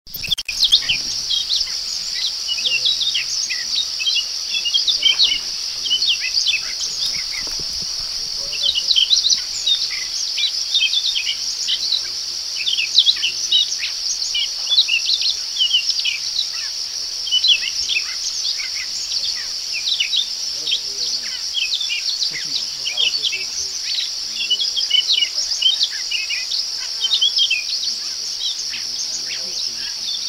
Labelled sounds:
Chinese Rubythroat (Calliope tschebaiewi)
- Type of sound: song
- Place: Kaziranga National Park (watch tower), Golaghat, Assam, India
- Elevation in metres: 70
- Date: 2012-11-23 16:00
- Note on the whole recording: Bird singing from tall grass next to the tower, possibly same bird as XC117076 but later in the day after we'd gone and come back, this was spontaneous song from the same area